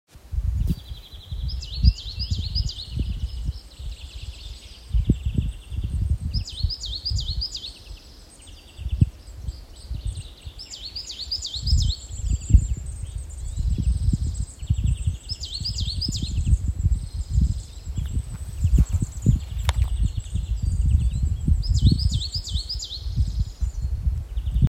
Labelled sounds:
Coal Tit (Periparus ater)
- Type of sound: song
- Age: adult
- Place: Beylikova, Eskişehir, Turkey
- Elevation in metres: 1300
- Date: 2022-05-01 15:30
- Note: A dense scotch pine forest